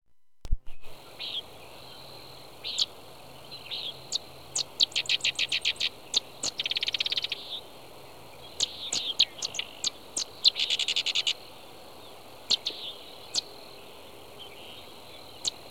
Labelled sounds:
Sedge Wren (Cistothorus stellaris)
- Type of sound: song
- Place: Anahuac National Wildlife Refuge, Texas, United States
- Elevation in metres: 0
- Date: 2002-04-24 10:00
- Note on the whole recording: after playback of its own song